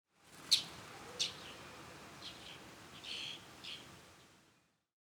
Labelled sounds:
Alpine Accentor (Prunella collaris)
- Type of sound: flight call
- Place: Cordes-sur-Ciel, Tarn, Occitanie, France
- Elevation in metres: 280
- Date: 2022-12-10 08:00